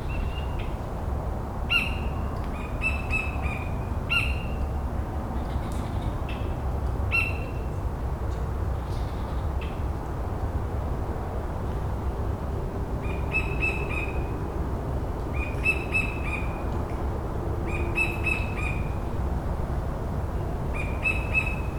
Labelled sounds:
Torresian Kingfisher (Todiramphus sordidus)
- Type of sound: call